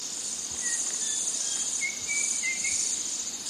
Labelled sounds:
Northern Fantail (Rhipidura rufiventris)
- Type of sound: song
- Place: Assalaino, Lautem, East Timor
- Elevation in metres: 500
- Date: 2004-11-26 18:30